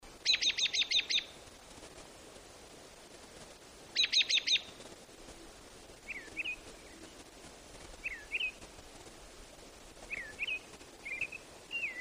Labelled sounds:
American Robin (Turdus migratorius)
- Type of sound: call, song
- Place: Tanada Lake, Wrangell - St. Elias National Park, Alaska, United States
- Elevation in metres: 900
- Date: 2015-05-06 21:11
- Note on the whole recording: Site was located in an open White Spruce stand near a tussock wetland area. Snow and ice likely persisted at the site through mid-April. Amplified +21 dBu for clarity